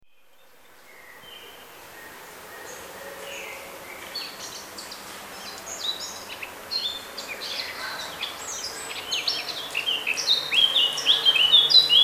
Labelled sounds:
Eurasian Blackcap (Sylvia atricapilla)
- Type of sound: song
- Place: Skaryszewski Park, Warsaw, Poland
- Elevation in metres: 100
- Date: 2009-06-28 20:45
- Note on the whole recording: Plastic song of a male